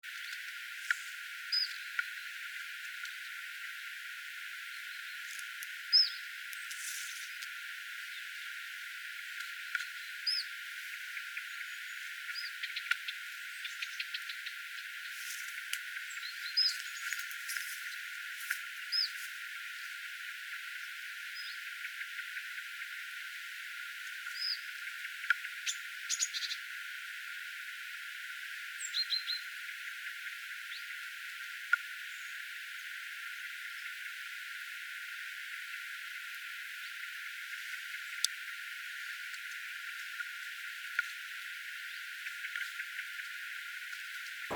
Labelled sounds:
Mountain Chiffchaff (Phylloscopus sindianus)
- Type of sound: call
- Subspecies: lorenzii
- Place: Elbrusskiy rayon, Kabardino-Balkarskaya Republits, Russian Federation
- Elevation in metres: 900
- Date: 2016-10-11 07:00